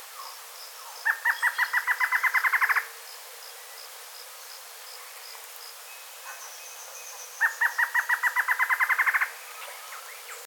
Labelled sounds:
Planalto Slaty Antshrike (Thamnophilus pelzelni)
- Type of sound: song
- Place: Chapada de Areia, State of Tocantins, Brazil
- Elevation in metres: 220
- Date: 2018-08-21 06:30